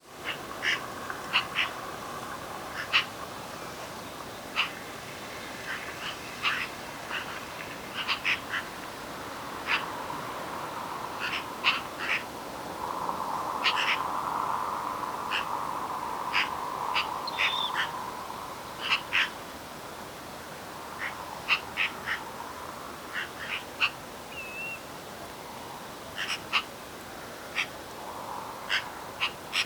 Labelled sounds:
Eurasian Magpie (Pica pica)
- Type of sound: call, duet
- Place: Santa Maria (near Tavira), Tavira, Faro, Portugal
- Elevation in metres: 0
- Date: 2020-01-16 09:59